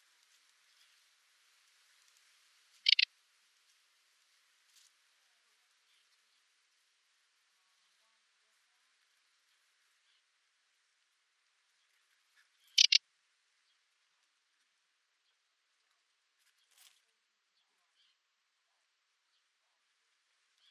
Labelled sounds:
Sedge Warbler (Acrocephalus schoenobaenus)
- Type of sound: alarm call